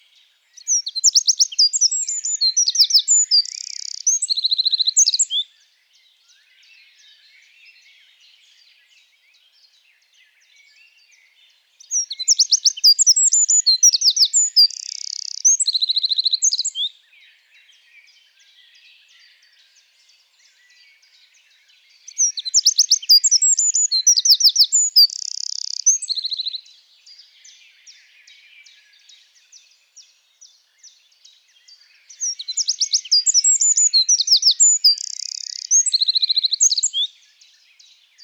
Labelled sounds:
Eurasian Wren (Troglodytes troglodytes)
- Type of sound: song
- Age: adult
- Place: Hersfeld-Rotenburg (near Wildeck), Kassel, Hessen, Germany
- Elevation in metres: 220
- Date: 2022-06-01 05:30